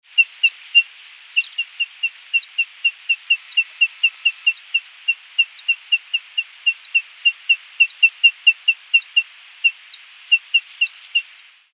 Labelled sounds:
Spotted Nothura (Nothura maculosa)
- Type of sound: song
- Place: Puente Barral, Saladillo, Buenos Aires, Argentina
- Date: 2006-02-17